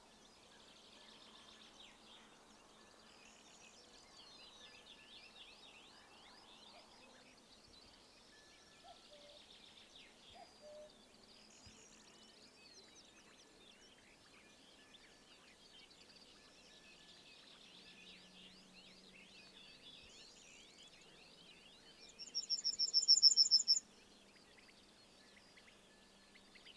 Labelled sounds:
Yellowhammer (Emberiza citrinella)
- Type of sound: song